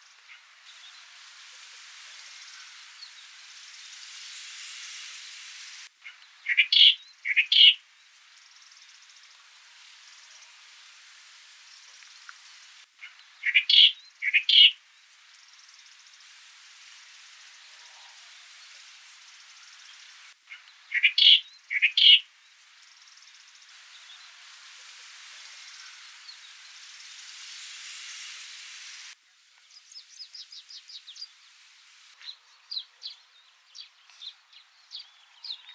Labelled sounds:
Clamorous Reed Warbler (Acrocephalus stentoreus)
- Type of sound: call
- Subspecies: levantinus
- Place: Feifa, Aghwar Janoobiyah District, Karak Governorate, Jordan
- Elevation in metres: -380
- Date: 2022-04-21 11:00
- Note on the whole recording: Harsh calls from single individual in wetlands of Fifa Nature Reserve